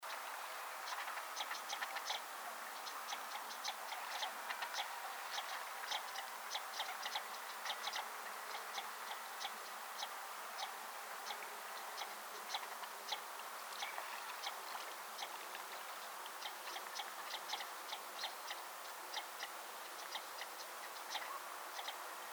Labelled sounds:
Northern Shoveler (Spatula clypeata)
- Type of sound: song
- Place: Castricum, Castricum, Noord-Holland, Netherlands
- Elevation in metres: 20
- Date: 2019-01-18 15:20